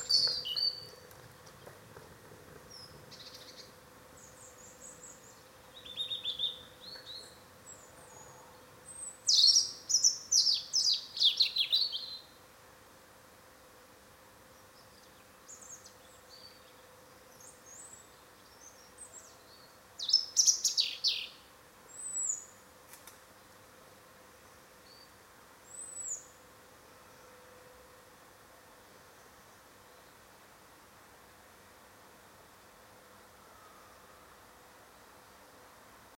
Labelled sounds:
European Robin (Erithacus rubecula)
- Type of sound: song